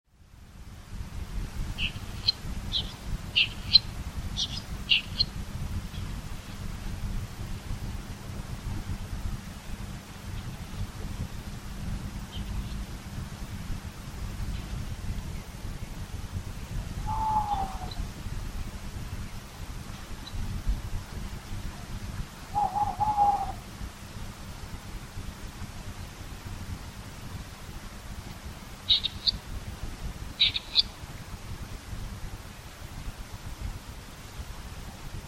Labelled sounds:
Grey Partridge (Perdix perdix)
- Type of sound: song
- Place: Zlatinata, Strelcha, Pazardzhik Province, Bulgaria
- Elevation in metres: 480
- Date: 2015-02-28 18:35